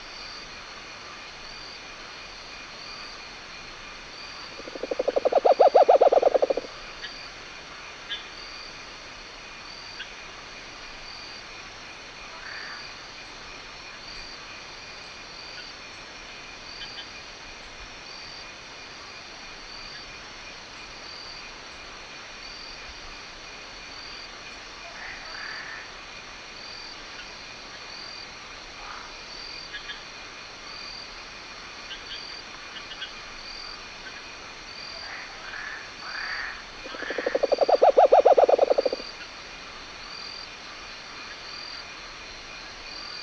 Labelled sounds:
Band-bellied Owl (Pulsatrix melanota)
- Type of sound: song
- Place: Mapiri, Larecaja, La Paz Department, Bolivia
- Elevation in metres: 700
- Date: 2021-11-29 21:14
- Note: used playback about half an hour earlier